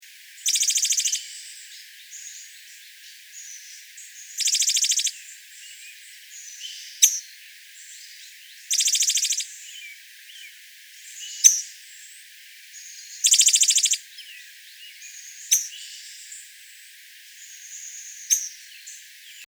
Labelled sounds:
Spotted Towhee (Pipilo maculatus)
- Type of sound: song
- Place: Moraga, California, United States
- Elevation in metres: 141
- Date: 2012-05-06
- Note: Soft song and tsk note